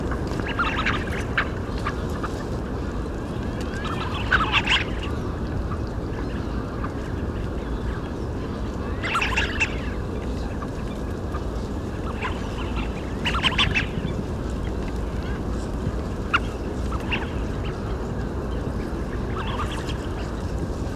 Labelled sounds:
Tufted Duck (Aythya fuligula)
- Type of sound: call
- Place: Lexmond, Vijfheerenlanden, Utrecht, Netherlands
- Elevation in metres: 0
- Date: 2021-02-06 9:45